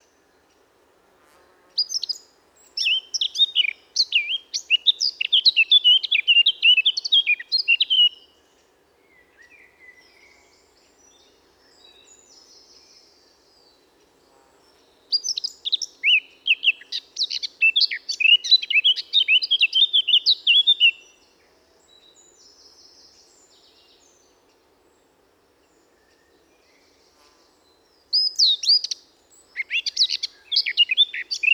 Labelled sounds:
Eurasian Blackcap (Sylvia atricapilla)
- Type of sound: song
- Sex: male
- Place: near Capheaton, Northumberland, England, United Kingdom
- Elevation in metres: 190
- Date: 2009-07-01 07:00
- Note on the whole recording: song; unmodified recording